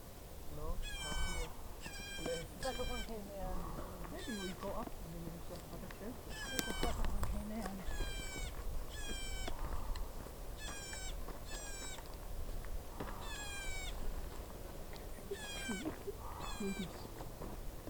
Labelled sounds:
Spotted Nutcracker (Nucifraga caryocatactes)
- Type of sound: call
- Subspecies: owstoni
- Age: adult
- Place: Dasyueshan Km 50, Taiwan
- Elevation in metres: 2600
- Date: 2023-05-05 16:00
- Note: A strange call from these Nutcrackers, not the usual harsh one